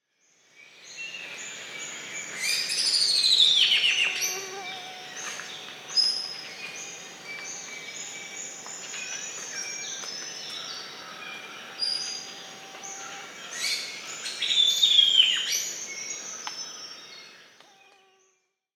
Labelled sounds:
Bridled Honeyeater (Bolemoreus frenatus)
- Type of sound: song
- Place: Tully Falls National Park, Queensland, Australia
- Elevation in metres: 850
- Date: 2017-01-23 08:00